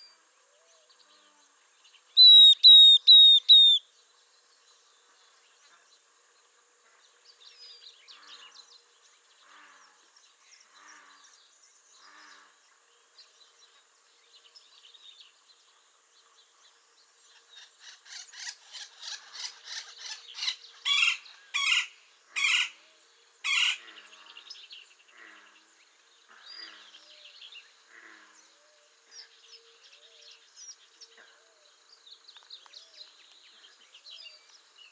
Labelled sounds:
Northern Beardless Tyrannulet (Camptostoma imberbe)